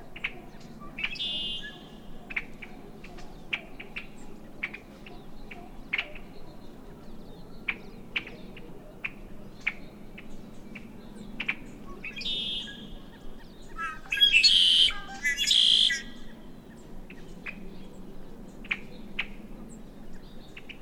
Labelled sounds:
Red-winged Blackbird (Agelaius phoeniceus)